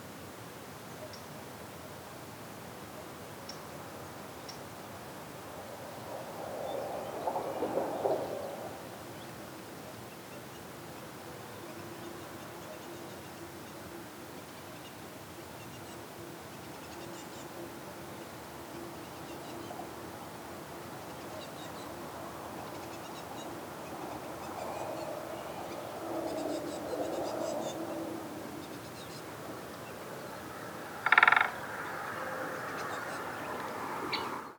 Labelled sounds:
Great Spotted Woodpecker (Dendrocopos major)
- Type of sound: drumming